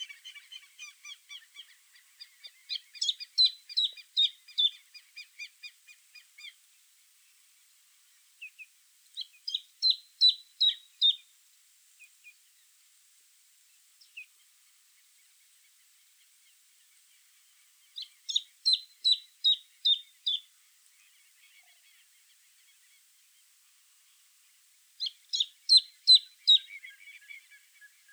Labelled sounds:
Freckle-breasted Thornbird (Phacellodomus striaticollis)
- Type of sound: song